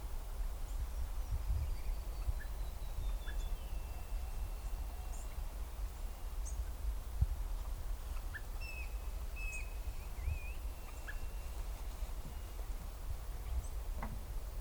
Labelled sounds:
Shear-tailed Grey Tyrant (Muscipipra vetula)
- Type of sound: song